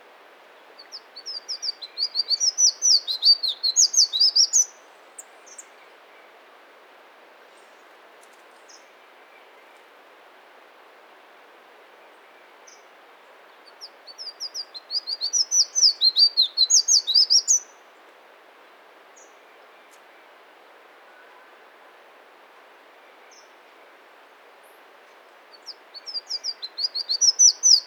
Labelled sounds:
Golden-fronted Whitestart (Myioborus ornatus)
- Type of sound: song
- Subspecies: chrysops
- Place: Ukuku Rural Lodge, Juntas, Ibague, Tolima, Colombia @ (4.5585, -75.3275), Colombia
- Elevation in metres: 1900
- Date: 2020-07-19 07:00